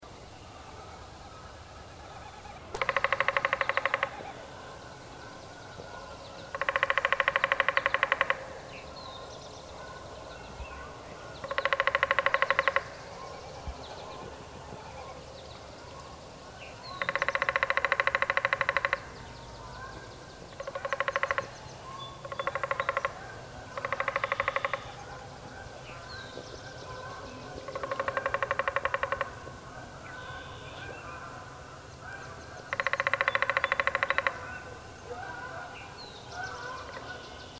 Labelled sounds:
Downy Woodpecker (Dryobates pubescens)
- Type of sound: drumming
- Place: Watts Flats WMA, Town of Harmony (near Panama), Chautauqua County, New York, United States
- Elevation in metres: 440
- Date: 2016-04-16 07:15
- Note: No noise reduction, 3db boost. Interval shortening